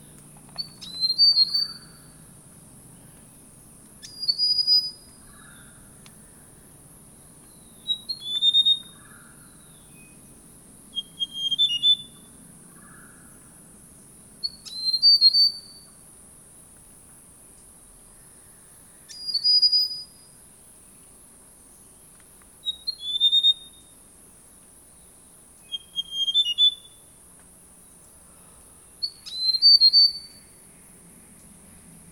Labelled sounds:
Mountain Tailorbird (Phyllergates cucullatus)
- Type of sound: song
- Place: Silau Silau trail, Mount Kinabalu, Sabah, Borneo, Malaysia
- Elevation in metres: 1600
- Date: 2020-03-14 07:45